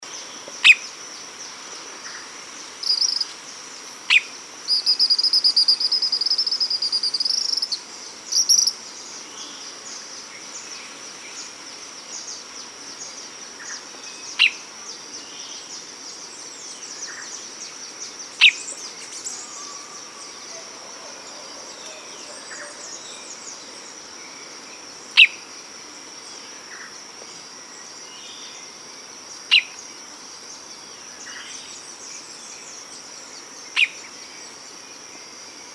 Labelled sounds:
White-shouldered Fire-eye (Pyriglena leucoptera)
- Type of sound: call
- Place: RPPN Serra Bonita, Camacan, BA, Brazil
- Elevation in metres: 850
- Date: 2001-11-05 07:47